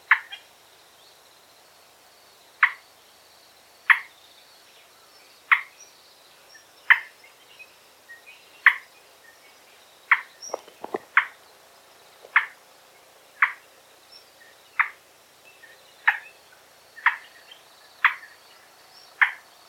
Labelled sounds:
Eastern Nicator (Nicator gularis)
- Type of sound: call
- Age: adult
- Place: Kruger Park, Ehlanzeni, Mpumalanga, South Africa
- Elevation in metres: 260
- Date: 2022-05-18 06:00
- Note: In thicket within Satara camp, Kruger National Park, flicks tail backwards while making the call